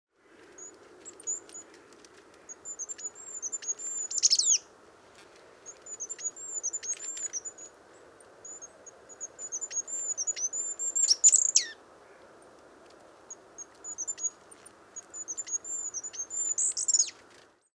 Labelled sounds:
Goldcrest (Regulus regulus)
- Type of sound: song
- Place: Kalmthoutse Heide, Antwerpen, Belgium
- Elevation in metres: 20
- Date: 2020-02-07 10:30